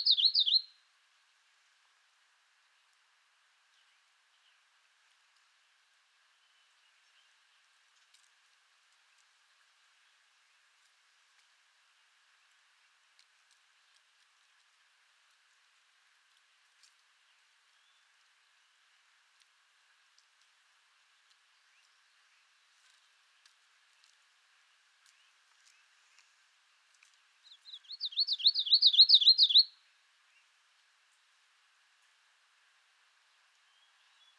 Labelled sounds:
Painted Whitestart (Myioborus pictus)
- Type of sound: song